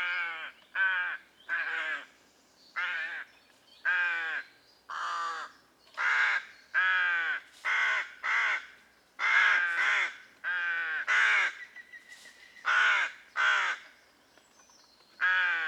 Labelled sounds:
Rook (Corvus frugilegus)
- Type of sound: call